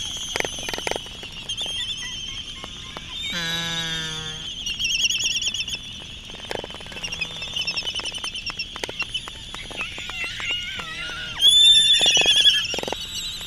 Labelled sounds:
Laysan Albatross (Phoebastria immutabilis)